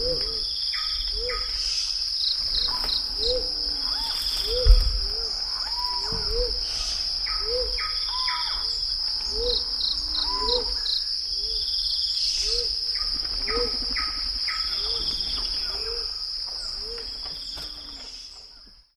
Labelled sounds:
Sumba Green Pigeon (Treron teysmannii)